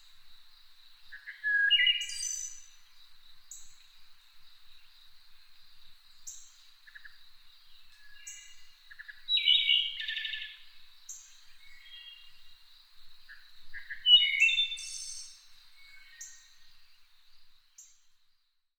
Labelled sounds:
Wood Thrush (Hylocichla mustelina)
- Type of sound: song